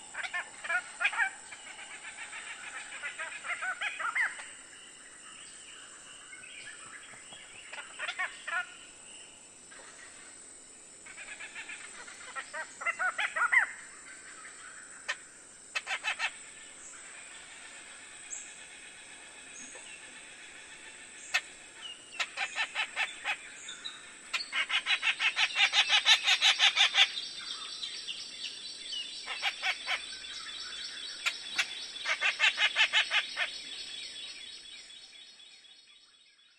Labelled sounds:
Swamp Palm Bulbul (Thescelocichla leucopleura)